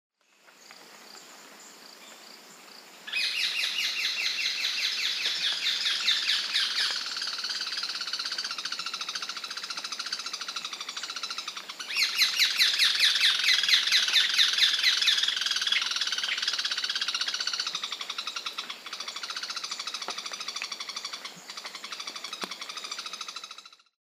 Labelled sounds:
White-collared Foliage-gleaner (Anabazenops fuscus)
- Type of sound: song
- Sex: female, male
- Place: Paraibuna, São Paulo, Brazil
- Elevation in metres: 800
- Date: 2013-05-09 11:00